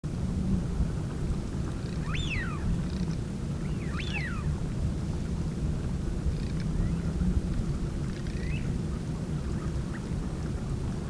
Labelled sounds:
Eurasian Wigeon (Mareca penelope)
- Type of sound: call
- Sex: male
- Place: Sibirtsevo, Chernigovskiy rayon, Primorskiy kray, Russian Federation
- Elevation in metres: 70
- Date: 2015-04-24 07:30